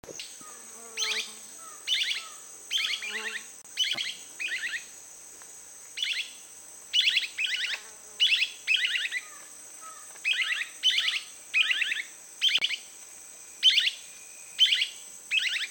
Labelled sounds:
Yellow-throated Flycatcher (Conopias parvus)
- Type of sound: song
- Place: Humaitá, AM. Sítio Boa Fé, Brazil
- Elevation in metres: 60
- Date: 2003-03-31 12:02
- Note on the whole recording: terra firme forest - two of the group recorded in XC211002, now in a fruiting tree